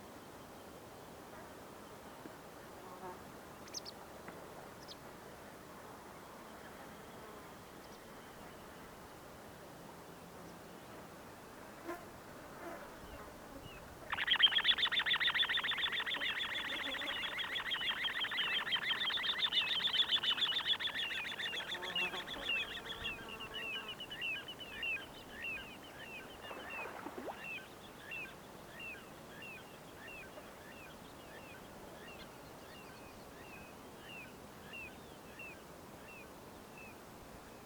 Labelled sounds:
Little Ringed Plover (Charadrius dubius)
- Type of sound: alarm call